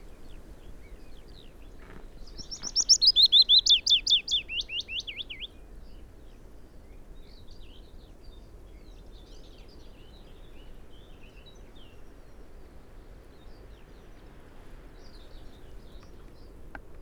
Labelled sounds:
Willow Warbler (Phylloscopus trochilus)
- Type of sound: song
- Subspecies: trochilus
- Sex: male
- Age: adult
- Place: Ryedale District (near West Lutton), North Yorkshire, England, United Kingdom
- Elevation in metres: 90
- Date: 2022-05-11 07:40